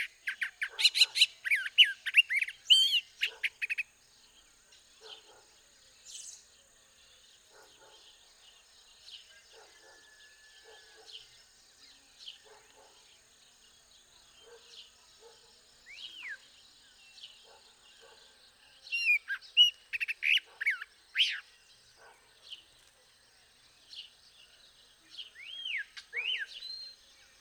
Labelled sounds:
Curve-billed Thrasher (Toxostoma curvirostre)